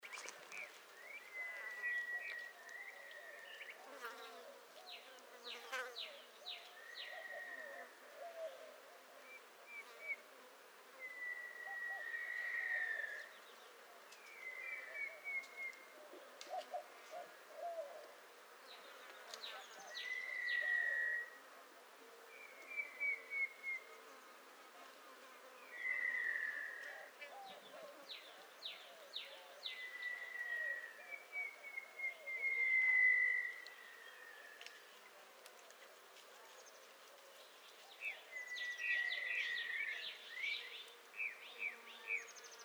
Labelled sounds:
Montezuma Quail (Cyrtonyx montezumae)
- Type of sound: duet
- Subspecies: mearnsi
- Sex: female, male
- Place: Portal, Arizona, United States
- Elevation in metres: 1400
- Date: 2015-06-01 07:34
- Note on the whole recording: the same five or six birds (three pairs?) spread around over 120 degrees, and I moved back and forth; a variety of female and male song-calls, often given in a paired fashion, but also separately; second half of recording generally louder, with loudest female songs after 6:49; I did see birds briefly a couple of times, but really have no idea what was going on; third recording of these birds, this the first portion